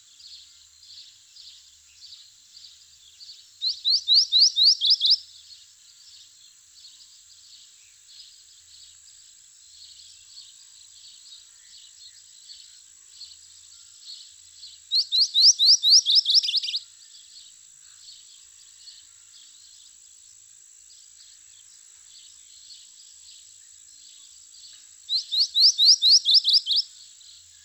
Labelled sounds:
Cinnamon-rumped Seedeater (Sporophila torqueola)
- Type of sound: song